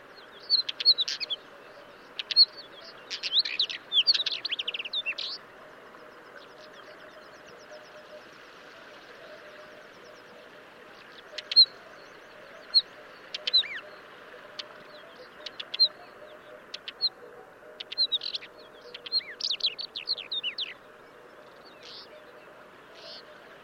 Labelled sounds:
Northern Wheatear (Oenanthe oenanthe)
- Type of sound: song